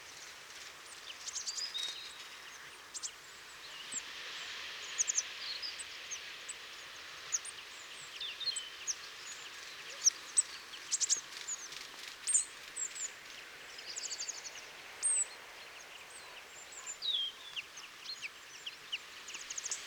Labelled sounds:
Eurasian Blue Tit (Cyanistes caeruleus)
- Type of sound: flight call, bird in migration
- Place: Carolles, Manche, Normandie, France
- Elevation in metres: 40
- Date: 2021-10-23 09:00